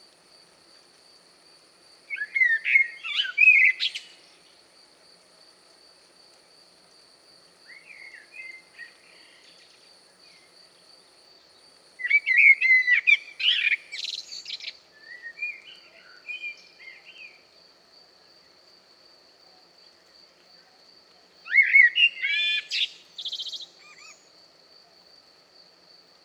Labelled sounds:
Common Blackbird (Turdus merula)
- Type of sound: song